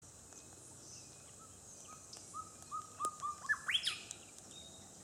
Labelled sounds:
Rufous Shrikethrush (Colluricincla rufogaster)
- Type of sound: call, song
- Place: Abbatoir Swamp, Julatten, Queensland, Australia
- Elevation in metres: 400
- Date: 2014-01-12 12:00
- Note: Extracted from video, sounds like another Little Shrikethrush clip I have